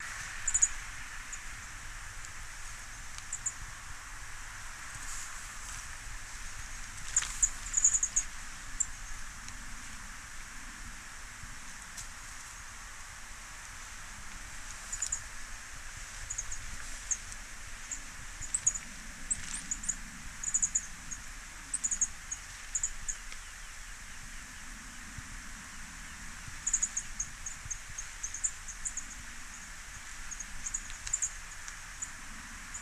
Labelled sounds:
Dark-eyed Junco (Junco hyemalis)